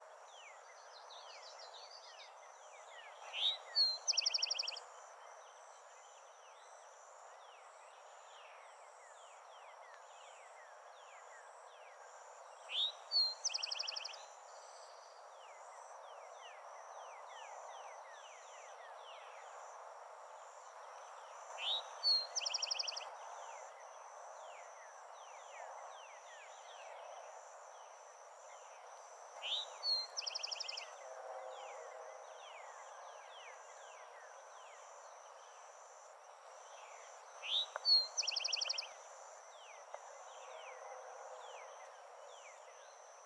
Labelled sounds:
Eastern Towhee (Pipilo erythrophthalmus)
- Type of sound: song
- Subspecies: alleni
- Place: Diceranda Scrub Sanctuary, Titusville, Brevard County, Florida, United States
- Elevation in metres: 10
- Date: 2016-04-14 10:27
- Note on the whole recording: Perched atop snag sticking above height of surrounding shrubbery. Mostly facing away from microphone. Sang consistently from sang perch for at least 10 minutes